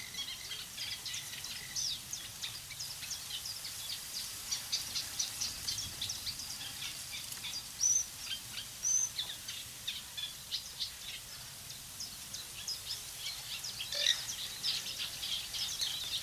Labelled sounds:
African Reed Warbler (Acrocephalus baeticatus)
- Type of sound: song